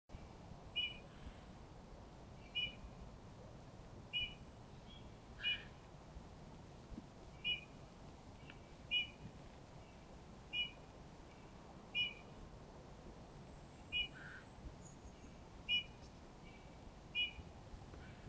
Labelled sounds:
Eurasian Bullfinch (Pyrrhula pyrrhula)
- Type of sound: call
- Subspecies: pyrrhula
- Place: Dahme-Spreewald (near Heidesee), Brandenburg, Germany
- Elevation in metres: 60
- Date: 2016-11-09 09:05